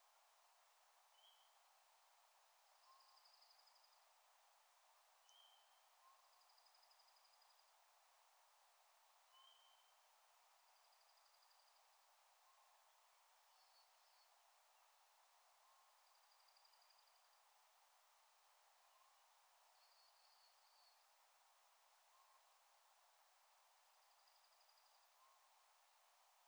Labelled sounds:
Northern Pygmy Owl (Glaucidium californicum)
- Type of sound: song